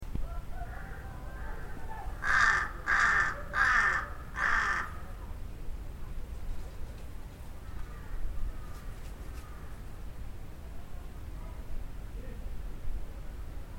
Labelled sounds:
Large-billed Crow (Corvus macrorhynchos)
- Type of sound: call
- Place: India Sarahan, Shimla, Himachal Pradesh, India
- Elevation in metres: 2200
- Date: 2012-12-28 11:00